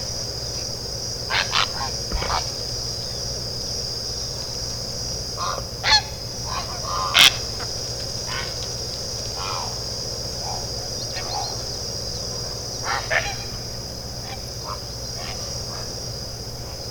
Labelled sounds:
Cocoi Heron (Ardea cocoi)